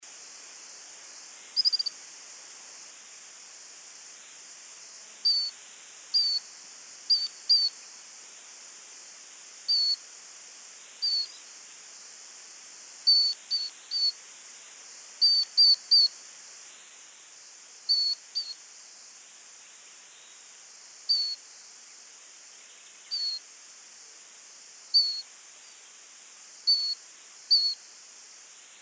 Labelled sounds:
Swallow-winged Puffbird (Chelidoptera tenebrosa)
- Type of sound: call, flight call
- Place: Rio Sucuriú, Três Lagoas, Mato Grosso do Sul, Brazil
- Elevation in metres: 290
- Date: 1998-09-06 9:00
- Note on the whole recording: DCB 227-2, natural and after play-back